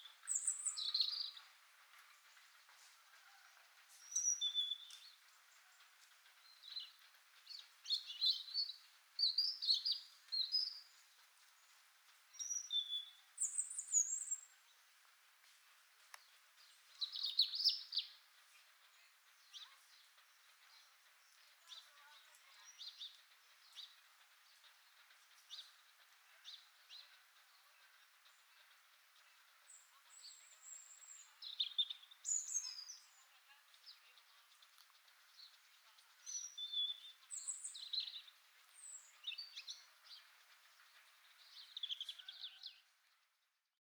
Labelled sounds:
European Robin (Erithacus rubecula)
- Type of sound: song